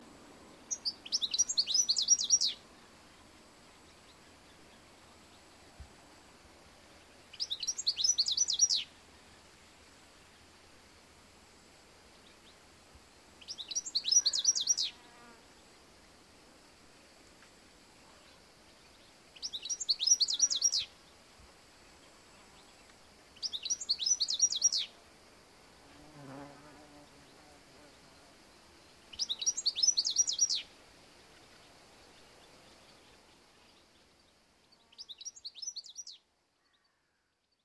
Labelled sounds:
European Goldfinch (Carduelis carduelis)
- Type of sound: song
- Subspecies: carduelis
- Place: La Capelière, Camargue, France
- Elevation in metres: 0
- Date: 2017-06-27 11:30